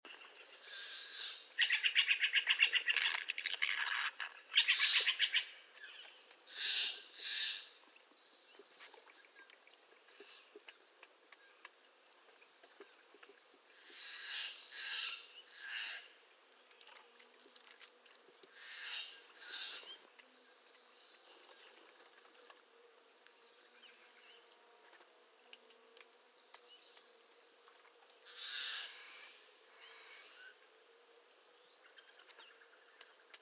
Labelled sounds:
Steller's Jay (Cyanocitta stelleri)
- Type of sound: call
- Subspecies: macrolopha
- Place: Barfoot Park, Chiricahua Mountains, Cochise County, Arizona, United States
- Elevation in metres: 2500
- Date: 2020-08-09 06:01
- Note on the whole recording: 6 to 8 birds going all over the place, making quite a variety of calls; interval shortened at 7:27 (bad small plane to start with)